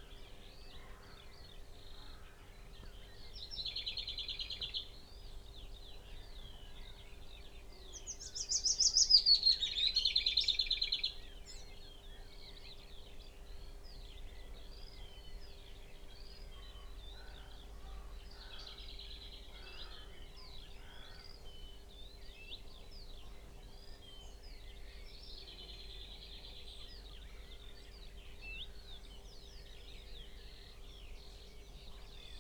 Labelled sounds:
Willow Warbler (Phylloscopus trochilus)